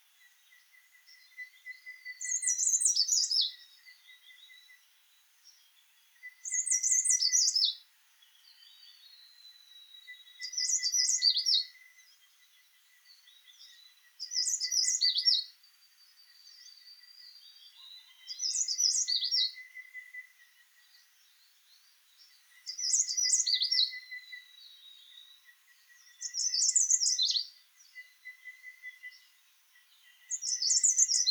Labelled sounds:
Kloss's Leaf Warbler (Phylloscopus ogilviegranti)
- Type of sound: song